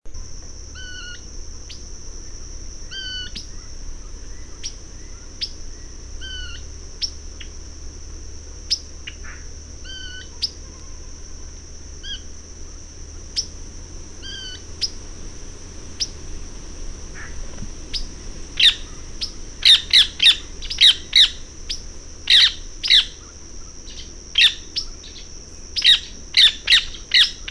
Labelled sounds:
Rufous Hornero (Furnarius rufus)
- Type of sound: call
- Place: Pousada Araras, Pantanal, MT, Brazil
- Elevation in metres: 120
- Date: 2003-12-04 09:29